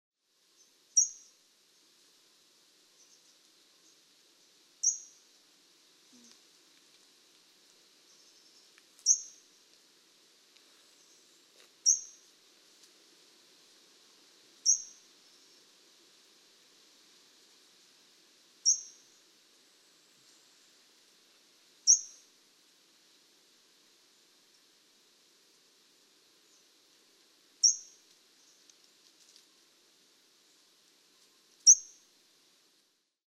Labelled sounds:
Chestnut-headed Tesia (Cettia castaneocoronata)